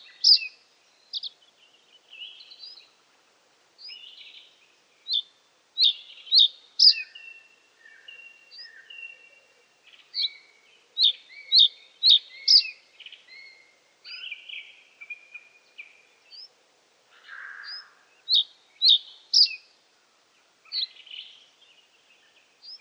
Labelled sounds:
Common Reed Bunting (Emberiza schoeniclus)
- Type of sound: song